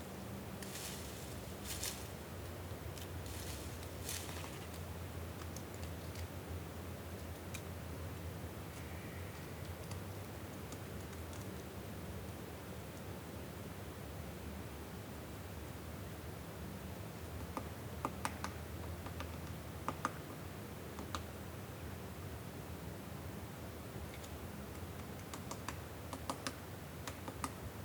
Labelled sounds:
Great Spotted Woodpecker (Dendrocopos major)
- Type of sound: foraging sound